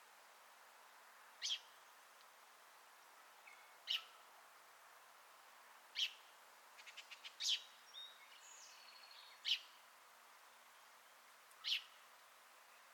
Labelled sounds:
American Robin (Turdus migratorius)
- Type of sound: begging call
- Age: juvenile
- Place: Morey Natural Area, Loveland, Larimer County, Colorado, United States
- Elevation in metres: 1500
- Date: 2016-06-16 20:30
- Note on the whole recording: Fully grown juvenile perched about 15 feet in canopy of small tree. An adult approaches and feeds the fledgling at the end of the clip. Recording filtered for clarity